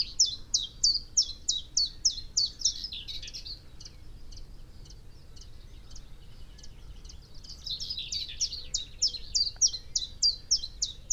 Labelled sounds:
Common Whitethroat (Curruca communis)
- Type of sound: song